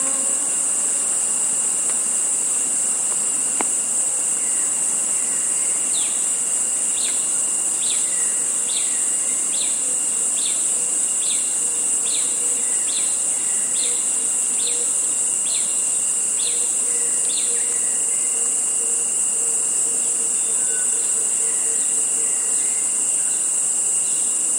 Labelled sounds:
Least Honeyguide (Indicator exilis)
- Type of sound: song